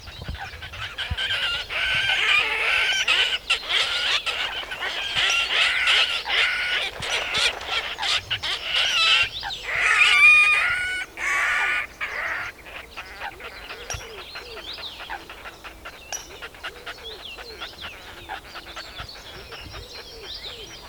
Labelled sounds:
Red-necked Grebe (Podiceps grisegena)
- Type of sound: song
- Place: Gedser, Kroghage, Denmark
- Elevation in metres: 1
- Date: 2014-06-04 05:17
- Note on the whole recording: A pair (very rare breeder at this locality) nest building while calling and singing a third bird arrives a small fight occurs but is off again